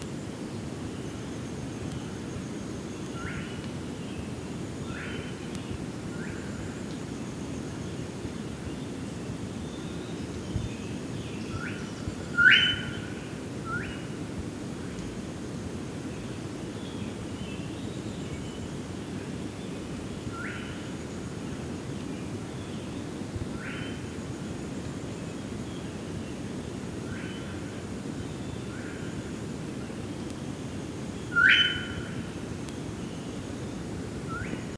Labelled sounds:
Pale-browed Tinamou (Crypturellus transfasciatus)
- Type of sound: song